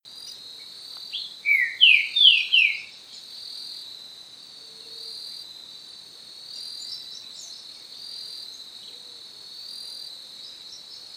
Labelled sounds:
Green-winged Saltator (Saltator similis)
- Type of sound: song
- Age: adult
- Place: Santa Rita do Novo Destino, Goiás, Chácara Jayrson, Brazil
- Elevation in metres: 500
- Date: 2020-06-21 8:00